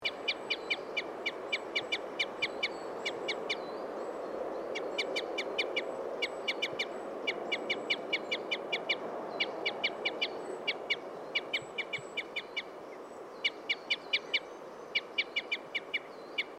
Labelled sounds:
Scottish Crossbill (Loxia scotica)
- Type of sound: alarm call
- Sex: male
- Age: adult
- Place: Great Britain, Highland, Scotland, United Kingdom
- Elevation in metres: 260
- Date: 2020-04-08 11:30
- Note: Excitement calls from a male on top of a Scot's Pine tree